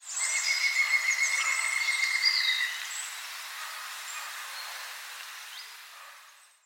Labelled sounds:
Iberian Green Woodpecker (Picus sharpei)
- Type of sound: flight call
- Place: Salvador, Guimarães, Braga, Portugal
- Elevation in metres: 130
- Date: 2023-02-26 10:30